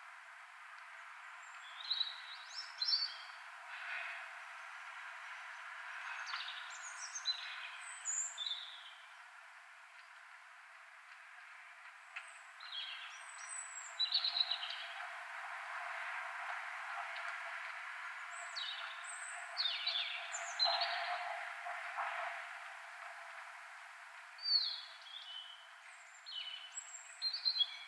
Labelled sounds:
European Robin (Erithacus rubecula)
- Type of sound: song